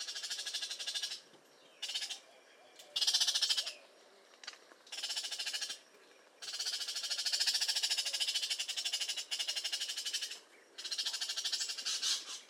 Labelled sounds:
Streak-backed Oriole (Icterus pustulatus)
- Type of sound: call